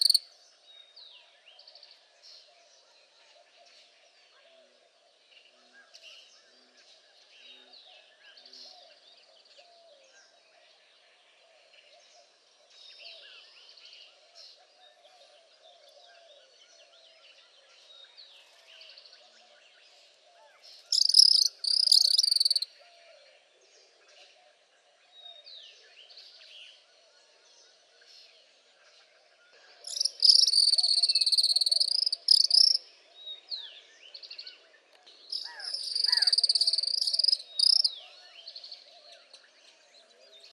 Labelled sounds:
Tropical Kingbird (Tyrannus melancholicus)
- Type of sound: call